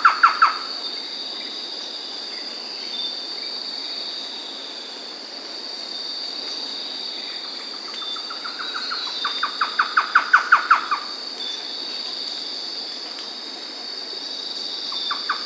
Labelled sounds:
Orange-breasted Trogon (Harpactes oreskios)
- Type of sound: song